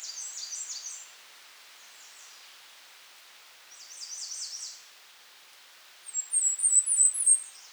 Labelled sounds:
Blackburnian Warbler (Setophaga fusca)
- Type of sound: song
- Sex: male
- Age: adult
- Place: Shenandoah NP, Lewis Mountain Campground, Page County, Virginia, United States
- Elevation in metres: 1100
- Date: 2023-05-19 13:39